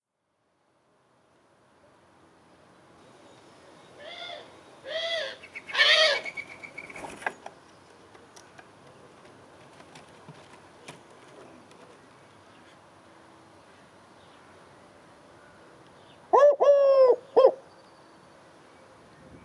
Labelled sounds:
Eurasian Collared Dove (Streptopelia decaocto)
- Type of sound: call, song
- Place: Arnhem, Arnhem, Gelderland, Netherlands
- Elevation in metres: 10
- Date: 2017-04-15 08:19
- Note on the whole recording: Calling at the nest breeding on two eggs.. male and female there together. Not sure who's calling